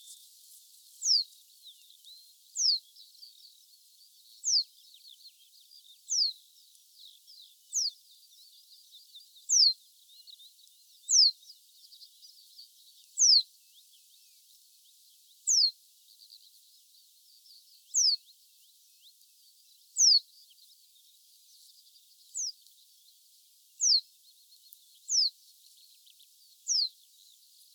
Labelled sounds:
Common Reed Bunting (Emberiza schoeniclus)
- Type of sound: call